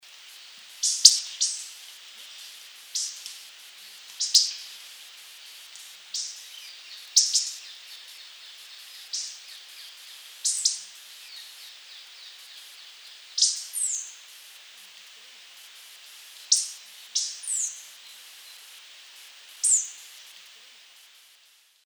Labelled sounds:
Magpie Tanager (Cissopis leverianus)
- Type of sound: call
- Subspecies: major
- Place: Brazil Intervales State Park. Carmo road, Brazil
- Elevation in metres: 600
- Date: 2001-05-14 13:00